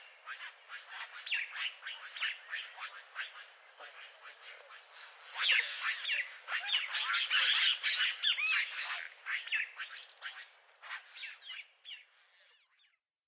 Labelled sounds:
Red-rumped Cacique (Cacicus haemorrhous)
- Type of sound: song